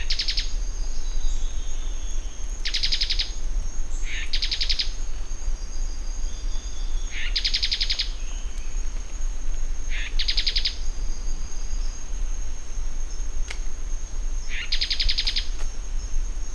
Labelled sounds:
Cinereous Antshrike (Thamnomanes caesius)
- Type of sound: call